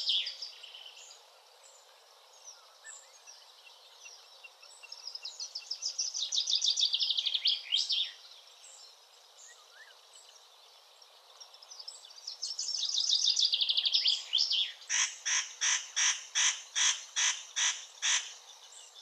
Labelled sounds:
Spotted Nutcracker (Nucifraga caryocatactes)